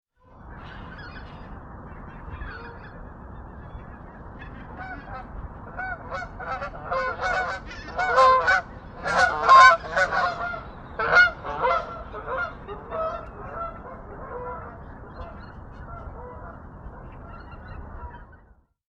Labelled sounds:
Canada Goose (Branta canadensis)
- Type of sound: flight call
- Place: Uitkerkse polders, West-Vlaanderen, Belgium
- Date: 2007-02-03 09:45
- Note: Small group in flight